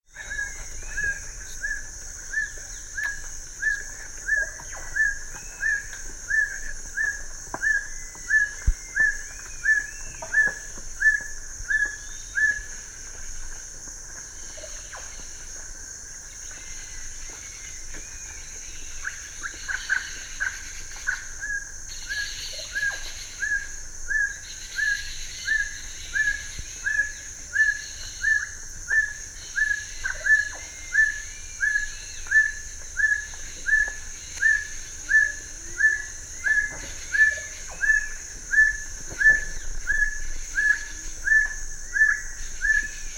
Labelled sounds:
Black Bushbird (Neoctantes niger)
- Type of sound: song
- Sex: male
- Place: Sucumbíos Province, Ecuador
- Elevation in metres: 240
- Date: 2019-02-12 16:00
- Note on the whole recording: This recording documents the identification of a "life bird" by Tuomas Seimola of Helsinki, Finland, a neotropical birder since 1998. At the end of a "Big Day" film shoot during the week of February 6-13, 2019, occurring within the confines of the Sani Community on the north bank of the Rio Napo, Mr. Seimola decided he wanted to make an effort to observe Neoctantes niger, also called the "Black Bushbird." Local bird guide Guillermo Gualinga of the Sani Community knew a likely location and an expedition comprising Mr. Seimola, Guillermo Gualinga,, Guillermo's cousin Claudio Licuy, younger cousin Jaison Gualinga, and I set off. After a canoe ride up the Napo and a hike through the forest, we saw marvelous birds including a pair of Crested Owls, a Common Potoo on a nest, and 4 Rufous-headed Woodpeckers. At a critical juncture I decided to stop hiking as it was time to cross to the other side of a deep pool, near a house, and I felt it imprudent to attempt to cross on the slippery log necessary for passage. I had fallen off such a log earlier in the week, and didn't want to push my luck again the last full day of our trip. After a minute or two, however, Tuomas insisted I cross the slippery log with my equipment, which was being carried at that point by Jorge, whose last name I can't remember at this point. The Black Bushbird had been located and was giving its long repeated werk-werk-werk-werk song. Tuomas and Guillermo were trying to see it and thought my recorder had playback capability (which it did not). After I reached the other side and as the bird was still singing, I handed the microphone to Tuomas, and then I upped the gain on the Sound Devices 722 recorder. Tuomas pointed the microphone at the likely location of the bird, which was fairly far away and not really singing very loudly. The recording also documents the noises of a household and its yard, as the bird was singing low in a tangle of growth 30 or so yards in front of the home. Dogs can be heard howling near the ned of the recording